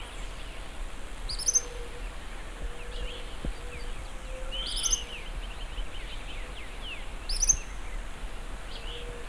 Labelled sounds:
Tropical Kingbird (Tyrannus melancholicus)
- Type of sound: song
- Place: Guataparo area, Carabobo, Venezuela
- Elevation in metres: 500
- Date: 1995-05-14 09:00
- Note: ID certainty 100%. (Archiv. tape 17 side B track 43 seq. A)